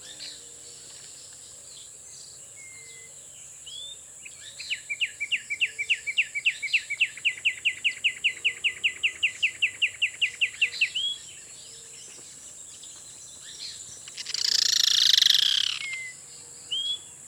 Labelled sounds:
Yellow-chinned Spinetail (Certhiaxis cinnamomeus)
- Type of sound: song